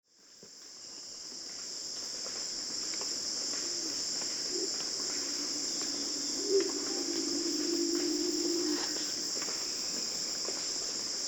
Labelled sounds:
Cinnamon-bellied Imperial Pigeon (Ducula basilica)
- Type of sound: song
- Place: Lolobata National Park, Binagara Halmahera, Indonesia
- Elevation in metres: 190
- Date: 2015-01-03 08:18